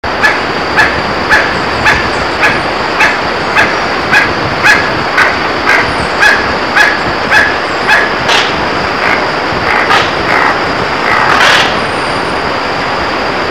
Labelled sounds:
Black-throated Toucanet (Aulacorhynchus atrogularis)
- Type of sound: song
- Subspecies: cyanolaemus
- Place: Hito Horquillas, Q. San Francisco drainage, Cajamarca, Peru
- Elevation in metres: 2000
- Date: 2006-05-06